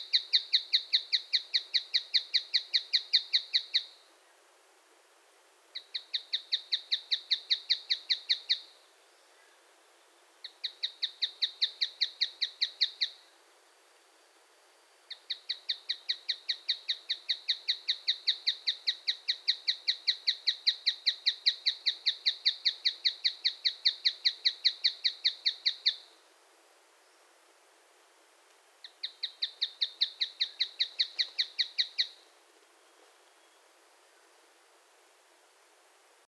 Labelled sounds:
Mouse-colored Tapaculo (Scytalopus speluncae)
- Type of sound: song